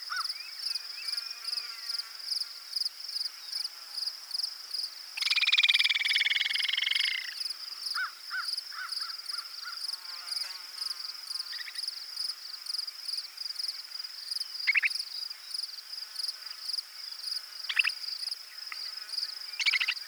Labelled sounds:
Upland Sandpiper (Bartramia longicauda)